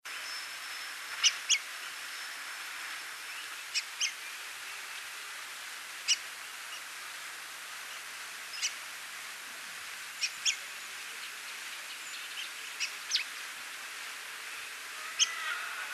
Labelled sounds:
Diuca Finch (Diuca diuca)
- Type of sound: call
- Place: Piedra Azul Alto, Puerto Montt, Llanquihue, Los Lagos, Chile
- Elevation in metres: 100
- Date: 2020-02-28 10:00
- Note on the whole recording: DCB 802-11, interaction calls between the pair souds quite similar to that of a Paroaria at the same behavioral context